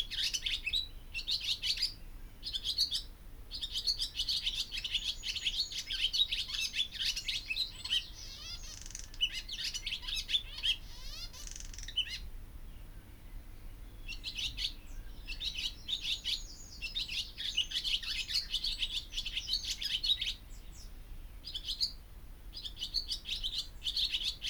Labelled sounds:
Barn Swallow (Hirundo rustica)
- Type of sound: song